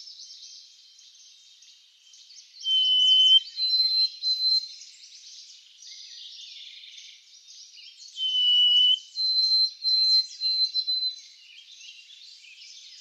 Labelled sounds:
White-throated Sparrow (Zonotrichia albicollis)
- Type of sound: song